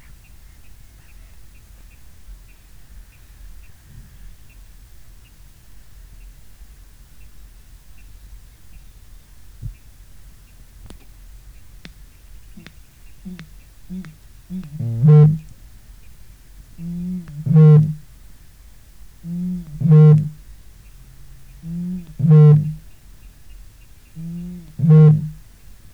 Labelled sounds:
Eurasian Bittern (Botaurus stellaris)
- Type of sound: song